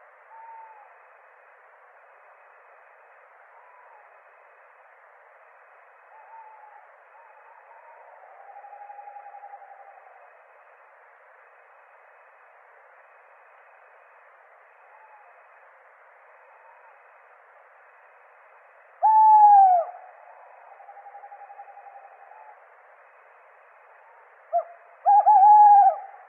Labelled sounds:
Tawny Owl (Strix aluco)
- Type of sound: call